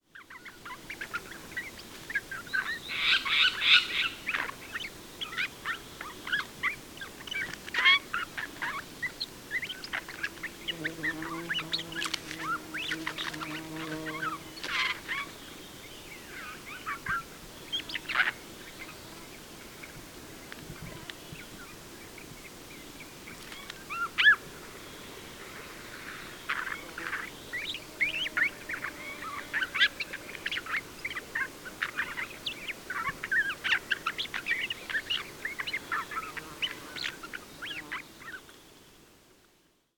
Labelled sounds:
Siberian Jay (Perisoreus infaustus)
- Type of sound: call
- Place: Inari, Pohjois-Lappi, Lapland, Finland
- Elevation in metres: 120
- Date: 2013-07-02 06:30
- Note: Several birds were moving in a group and vocalising